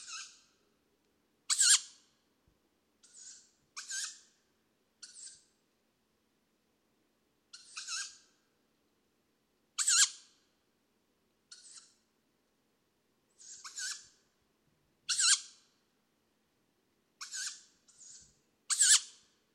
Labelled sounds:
Tawny Owl (Strix aluco)
- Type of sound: begging call